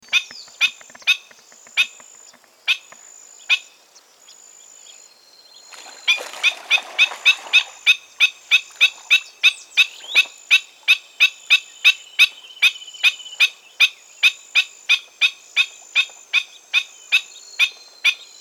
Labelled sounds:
Black-winged Stilt (Himantopus himantopus)
- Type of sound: alarm call
- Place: Arusha National Park, Small Momela Lake, Arumeru, Arusha Region, Tanzania
- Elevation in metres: 1400
- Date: 2017-11-09 08:16